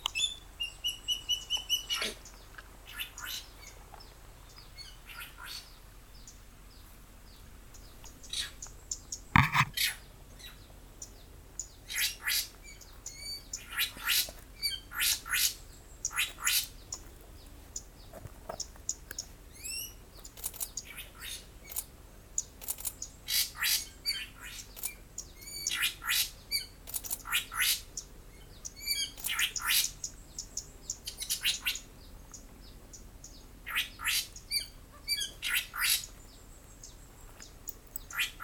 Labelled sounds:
Greater Racket-tailed Drongo (Dicrurus paradiseus)
- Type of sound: call
- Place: Near Tekek, on Tioman Island, Malaysia
- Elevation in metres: 30
- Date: 2018-06-05 06:30
- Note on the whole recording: Pair displaying